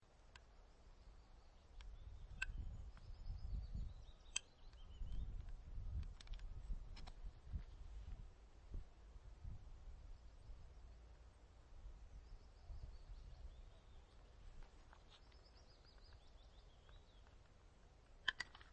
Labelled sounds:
Willow Warbler (Phylloscopus trochilus)
- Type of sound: song
- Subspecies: trochilus
- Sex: male
- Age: adult
- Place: Kęty - wał przeciwpowodziowy (near Kęty), Powiat oświęcimski, Małopolskie, Poland
- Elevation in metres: 280
- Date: 2021-04-27 17:48
- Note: territorial males in Salix bushes